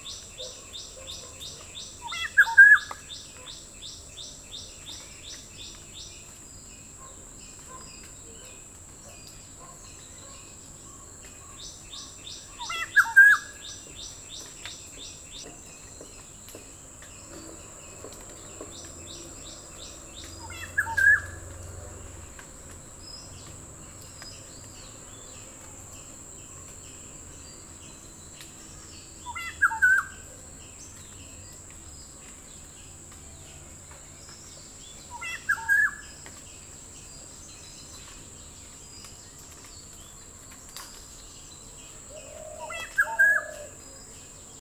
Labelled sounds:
Black-hooded Oriole (Oriolus xanthornus)